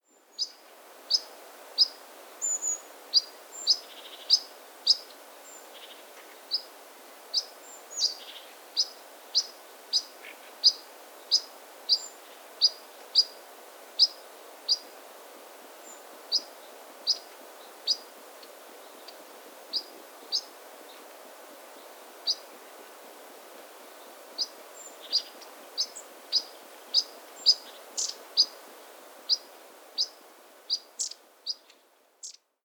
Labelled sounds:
European Pied Flycatcher (Ficedula hypoleuca)
- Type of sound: call
- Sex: male
- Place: Ruotila, Kouvola, Kymenlaakso, Finland
- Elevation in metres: 40
- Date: 2017-05-12 17:13